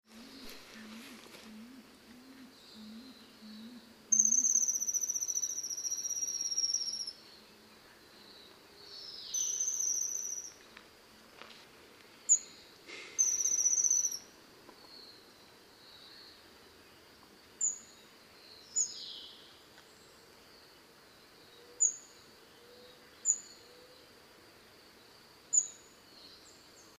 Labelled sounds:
Red-throated Parrotfinch (Erythrura psittacea)
- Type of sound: song
- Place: Les Grandes Fongeres, Farino, New Caledonia, France
- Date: 2009-07-03